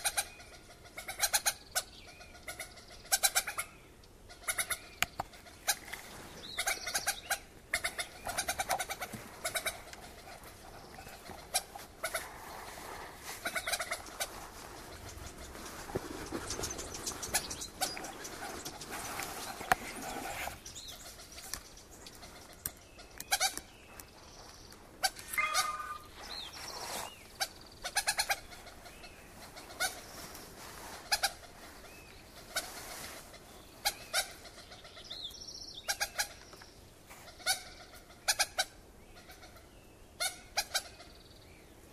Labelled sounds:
Chestnut-throated Huet-huet (Pteroptochos castaneus)
- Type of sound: call